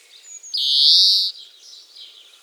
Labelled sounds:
European Greenfinch (Chloris chloris)
- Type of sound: buzz call, call, song
- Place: Włodawa (near Żłobek), włodawski, lubelskie, Poland
- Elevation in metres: 160
- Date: 2019-03-21 09:00